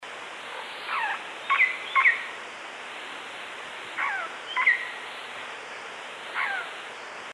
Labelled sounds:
Orange-winged Amazon (Amazona amazonica)
- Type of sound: flight call
- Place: Rio Curiaú, Macapá, Amapá, Brazil
- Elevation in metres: 15
- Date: 1996-11-19 6:50